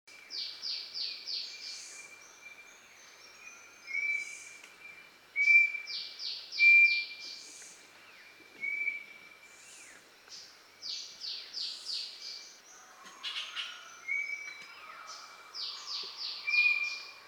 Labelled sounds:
Grey-headed Robin (Heteromyias cinereifrons)
- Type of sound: song
- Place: Lake Eacham, Atherton Tableland Qld, Australia
- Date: 2011-12-25 05:13